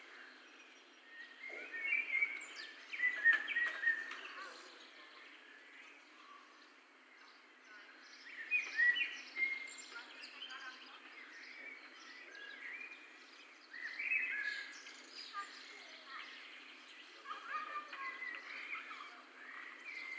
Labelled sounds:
Common Blackbird (Turdus merula)